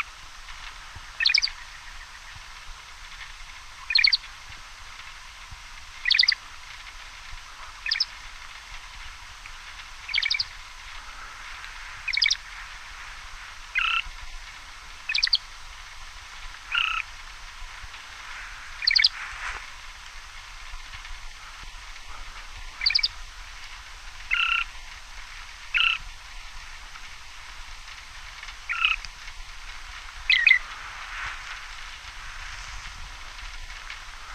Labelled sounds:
Loggerhead Shrike (Lanius ludovicianus)